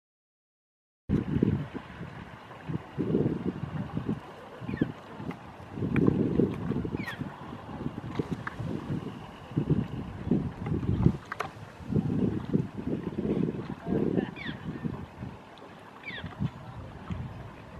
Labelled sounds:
Titicaca Grebe (Rollandia microptera)
- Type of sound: call
- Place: Ciudad de Puno, Peru
- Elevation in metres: 3800
- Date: 2016-11-04 12:00